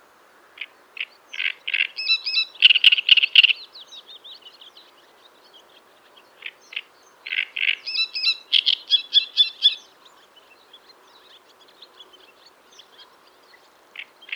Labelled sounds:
Great Reed Warbler (Acrocephalus arundinaceus)
- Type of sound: song